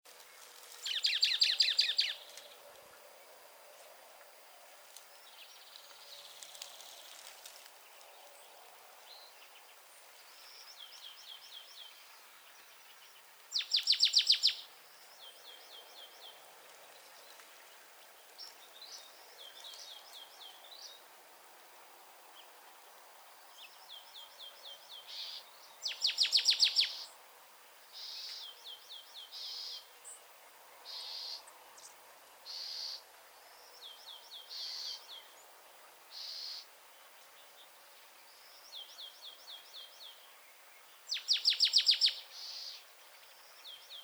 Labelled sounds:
Canyon Towhee (Melozone fusca)
- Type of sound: song
- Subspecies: mesoleuca
- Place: San Bernardino National Wildlife Refuge, Cochise County, Arizona, United States
- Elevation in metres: 1100
- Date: 2010-03-17 07:46